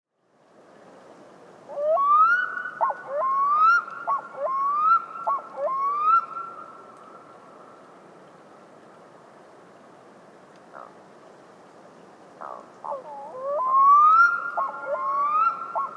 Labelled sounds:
Black-throated Loon (Gavia arctica)
- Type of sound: song
- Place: Ludvika Municipality, Dalarna County, Sweden
- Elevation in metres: 280
- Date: 2022-05-28 22:00